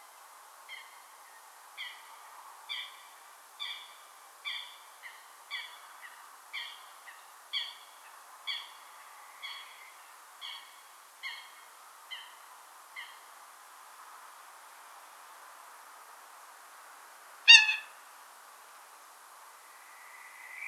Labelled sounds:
Eurasian Coot (Fulica atra)